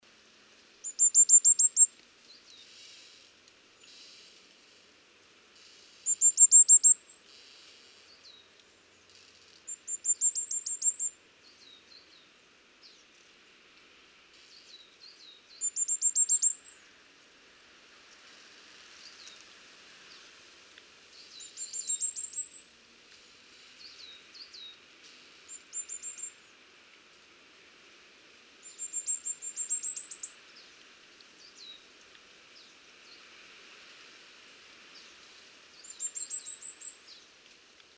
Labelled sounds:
Common Firecrest (Regulus ignicapilla)
- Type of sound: call
- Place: Coll del Bruc, Anoia, Catalunya, Spain
- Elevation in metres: 650
- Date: 2017-09-10 11:30